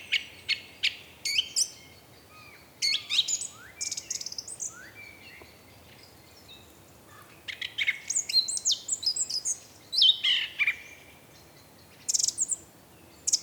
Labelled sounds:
Song Thrush (Turdus philomelos)
- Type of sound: song